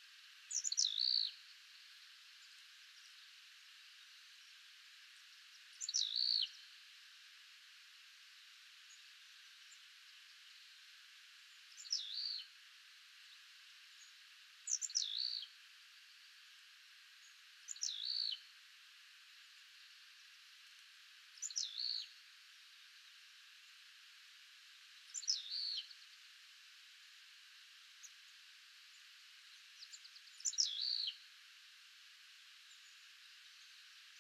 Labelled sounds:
Mexican Chickadee (Poecile sclateri)